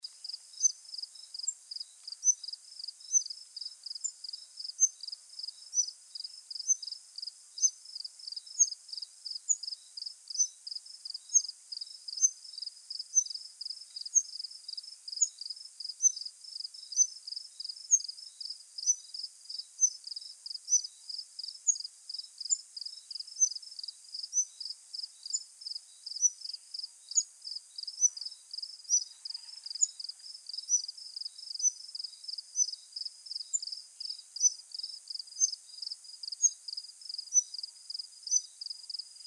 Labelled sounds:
Blue-throated Mountaingem (Lampornis clemenciae)
- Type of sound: song
- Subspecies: bessophilus
- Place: Portal, Arizona, United States
- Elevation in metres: 1400
- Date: 2012-06-15 19:34
- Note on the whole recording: what we call the "seep song"; arguably a series of calls, but it seems like it must have a song-like function; 2nd recording of this individual on this date (most of my Portal recordings over several years may be of just one individual); song most often given early or late, but intermittently through the day as well